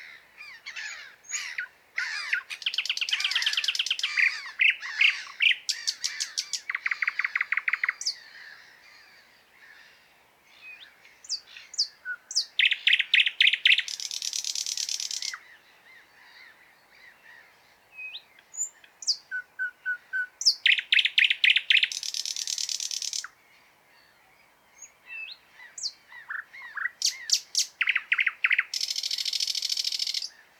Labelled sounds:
Thrush Nightingale (Luscinia luscinia)
- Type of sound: song